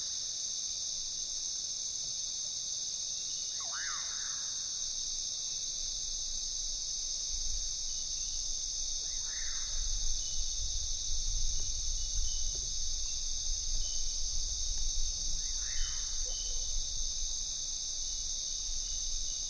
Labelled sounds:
Pauraque (Nyctidromus albicollis)